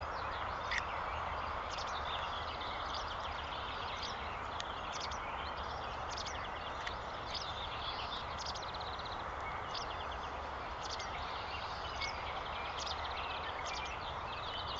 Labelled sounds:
White Wagtail (Motacilla alba)
- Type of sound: alarm call
- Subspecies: alba
- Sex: female, male
- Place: Cheboksary, gorod Cheboksary, Chuvashia, Russian Federation
- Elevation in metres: 170
- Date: 2013-06-04 14:00